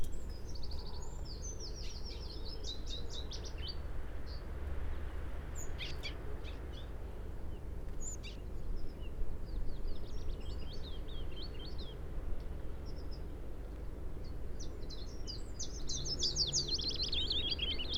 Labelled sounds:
Willow Warbler (Phylloscopus trochilus)
- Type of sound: call, song
- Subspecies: trochilus
- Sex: male
- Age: adult
- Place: Ryedale District (near West Lutton), North Yorkshire, England, United Kingdom
- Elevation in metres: 100
- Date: 2022-04-13 08:46